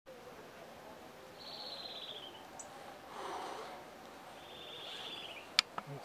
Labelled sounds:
Iraq Babbler (Argya altirostris)
- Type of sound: call
- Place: Altun Kopri, Kirkuk Governorate, Iraq
- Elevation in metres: 260
- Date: 2017-01-20 10:00
- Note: Various birds calling each other from reeds as they foraged. Some background sound from local mosque call to prayer, plus robin